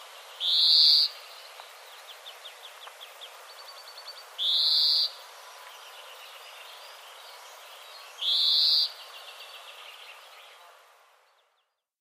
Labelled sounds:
European Greenfinch (Chloris chloris)
- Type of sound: call, song
- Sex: male
- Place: Vitsiälä, Hauho, Finland
- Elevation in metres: 80
- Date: 2016-05-25 09:00